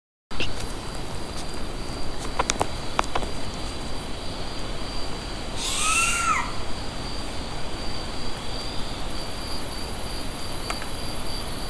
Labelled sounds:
Black-and-white Owl (Strix nigrolineata)
- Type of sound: call
- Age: juvenile
- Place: Acevedo, Huila, Colombia
- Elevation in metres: 1500
- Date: 2021-03-28 21:30